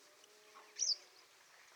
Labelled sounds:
Western Yellow Wagtail (Motacilla flava)
- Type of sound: flight call
- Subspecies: leucocephala
- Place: Durgun, Khovd, Mongolia
- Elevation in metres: 1200
- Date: 2022-09-03 09:00